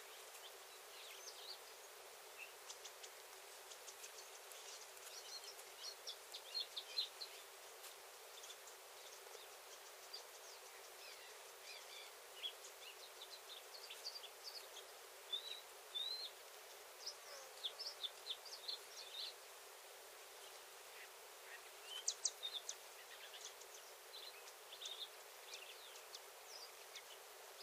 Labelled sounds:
Bluethroat (Luscinia svecica)
- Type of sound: subsong